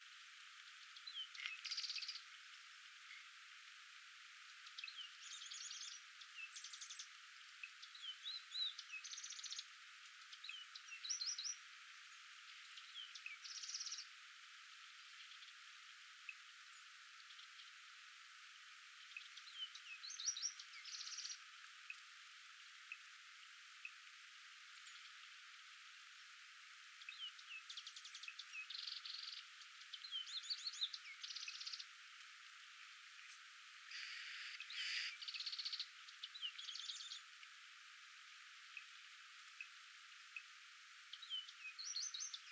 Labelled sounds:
Grass Wren (Cistothorus platensis)
- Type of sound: song
- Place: Cajamarca provincia, Cajamarca, Peru
- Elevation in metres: 3500
- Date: 2017-09-04 07:30
- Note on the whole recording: Filtered between 1000 and 10000 KHz. Habitat: grassland with bushes. Partially cloudy